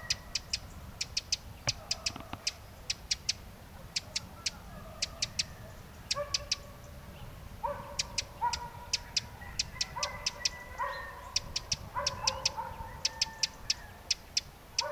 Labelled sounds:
Eurasian Wren (Troglodytes troglodytes)
- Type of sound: call